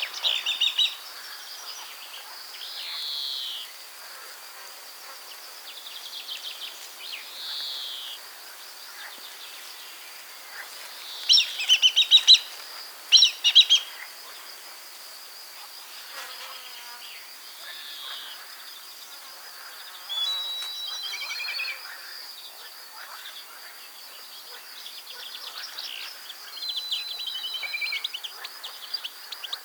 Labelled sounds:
Black Kite (Milvus migrans)